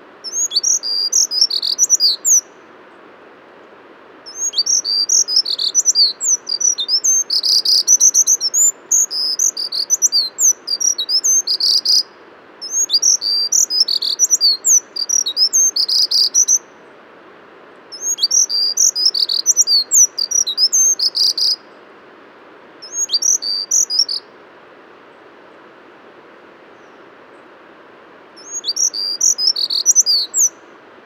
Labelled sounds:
Plumbeous Water Redstart (Phoenicurus fuliginosus)
- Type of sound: song